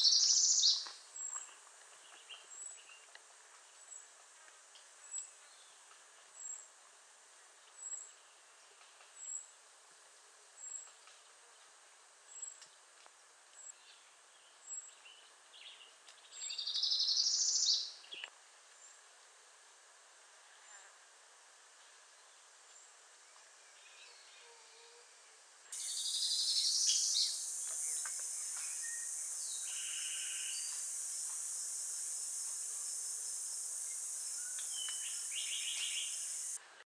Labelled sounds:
Tropical Parula (Setophaga pitiayumi)
- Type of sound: song